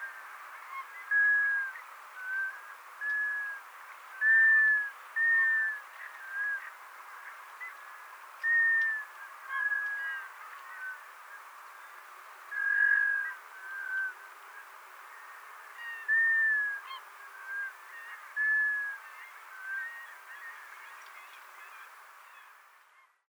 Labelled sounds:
Black Scoter (Melanitta americana)
- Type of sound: song